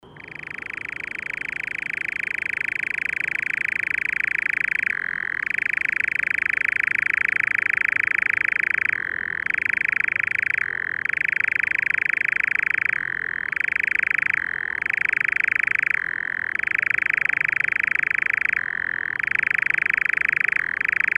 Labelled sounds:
European Nightjar (Caprimulgus europaeus)
- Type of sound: song
- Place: El Baix Llobregat (near Esparreguera), Barcelona, Catalunya, Spain
- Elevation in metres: 200
- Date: 2018-06-26 22:30
- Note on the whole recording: Same individual as XC424264